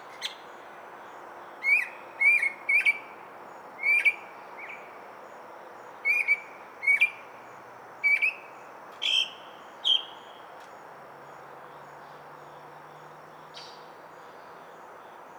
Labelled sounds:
Northern Mockingbird (Mimus polyglottos)
- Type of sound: dawn song